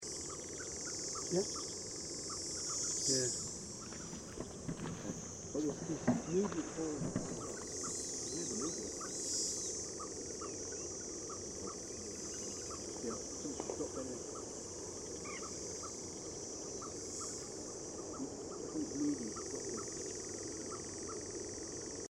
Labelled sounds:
Nubian Nightjar (Caprimulgus nubicus)
- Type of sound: song
- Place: Al Arida, Jazan, Saudi Arabia
- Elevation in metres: 170
- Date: 2022-08-19 18:00
- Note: Plain Nightjar churring in the background